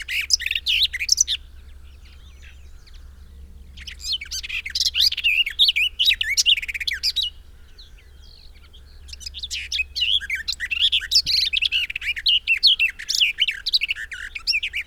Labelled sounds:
Garden Warbler (Sylvia borin)
- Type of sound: song